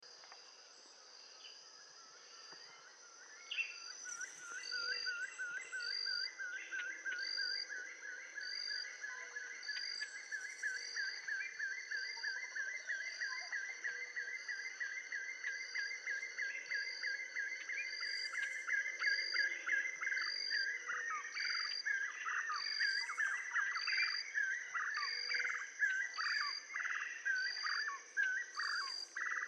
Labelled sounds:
Black-fronted Nunbird (Monasa nigrifrons)
- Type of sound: call, duet
- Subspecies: canescens
- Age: adult
- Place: RN Chuchini, Beni Department, Bolivia
- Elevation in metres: 150
- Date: 2021-11-08 06:41